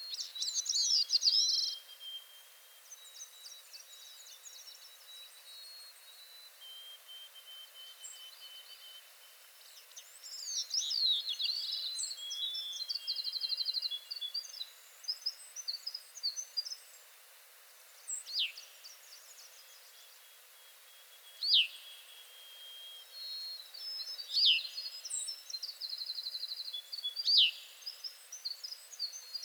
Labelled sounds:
Bicknell's Thrush (Catharus bicknelli)